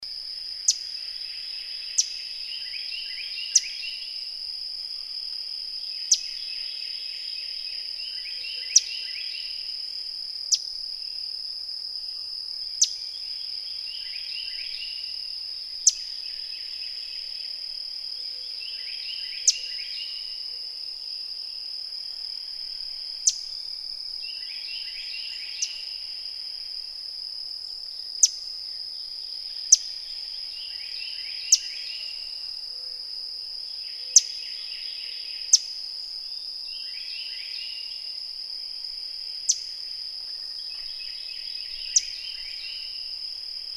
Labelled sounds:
Swainson's Warbler (Limnothlypis swainsonii)
- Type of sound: alarm call
- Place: Four Oaks, Johnston County, North Carolina, United States
- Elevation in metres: 30
- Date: 2021-06-05 07:25
- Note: agitated in the presence of fledgling(s)